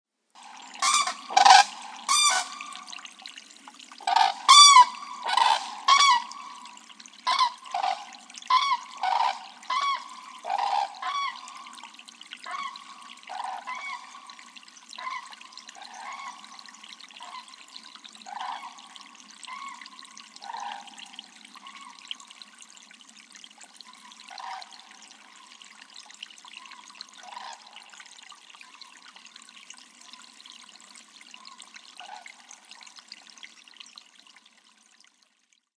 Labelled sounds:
Common Crane (Grus grus)
- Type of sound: flight call
- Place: Lümanda vald, Saaremaa, Estonia
- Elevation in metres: 0
- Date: 2017-07-23 19:56
- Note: Evening migration. Recorded from webcam Beaver (Kobras), Lümanda vald, Saaremaa, Estonia